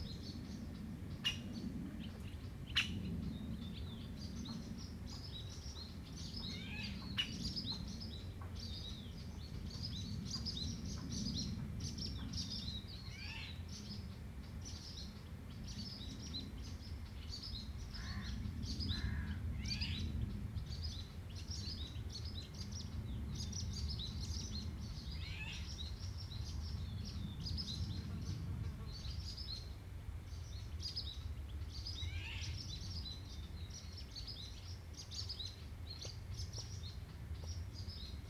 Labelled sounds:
Barn Swallow (Hirundo rustica)